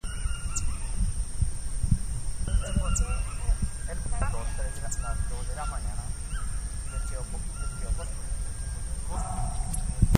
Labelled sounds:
Masked Tanager (Stilpnia nigrocincta)
- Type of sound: call
- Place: Puerto Lopez, Rio Humea (meta), Colombia
- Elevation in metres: 102
- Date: 2010-10-07 8:21